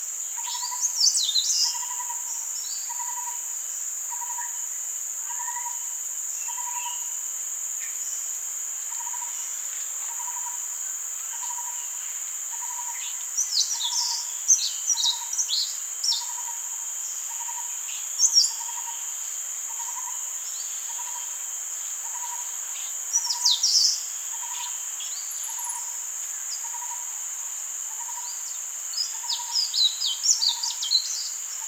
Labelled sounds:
Eastern Crowned Warbler (Phylloscopus coronatus)
- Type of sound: Song
- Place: Hindhede Park, Singapore
- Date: 2021-02-16 10:17